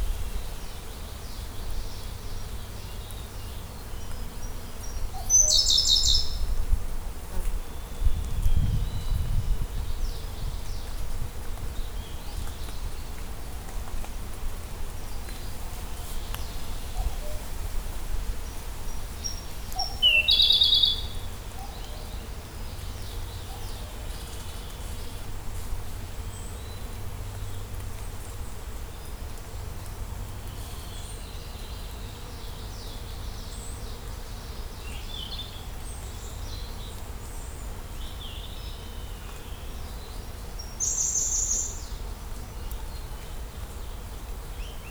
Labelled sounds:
Siberian Blue Robin (Larvivora cyane)
- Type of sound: song